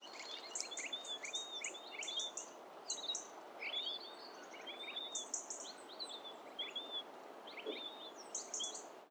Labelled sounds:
Pine Grosbeak (Pinicola enucleator)
- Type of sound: flight call
- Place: Blågrundsudden, Umeå, Västerbottens län, Sweden
- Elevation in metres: 0
- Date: 2019-10-21 09:30